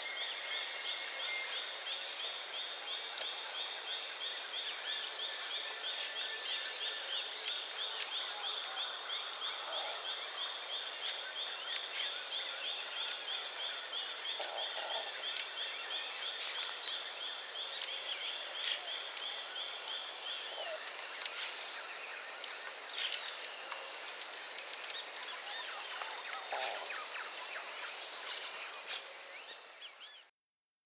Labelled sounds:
Green-and-gold Tanager (Tangara schrankii)
- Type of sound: call